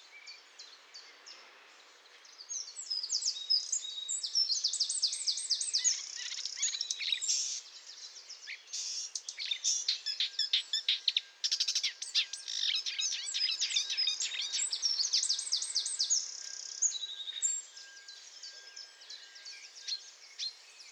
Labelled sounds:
Marsh Warbler (Acrocephalus palustris)